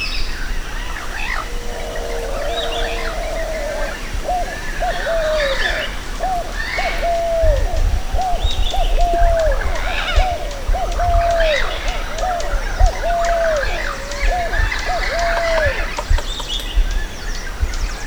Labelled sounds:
Plain Pigeon (Patagioenas inornata)
- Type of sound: song